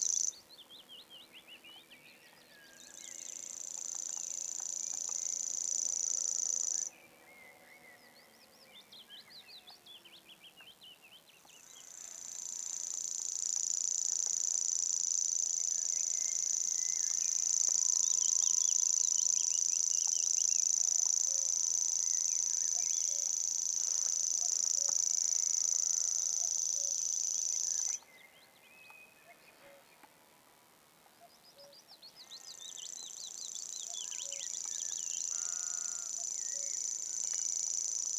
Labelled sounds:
Common Grasshopper Warbler (Locustella naevia)
- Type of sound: song